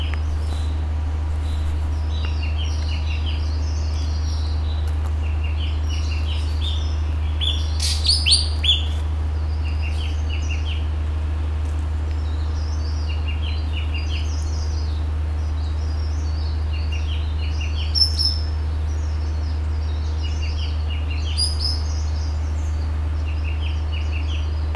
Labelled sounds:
Blyth's Shrike-babbler (Pteruthius aeralatus)
- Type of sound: call
- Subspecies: robinsoni
- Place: Timpohan Gate Mt Kinabalu, Malaysia
- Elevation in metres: 1866
- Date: 2018-04-01 06:00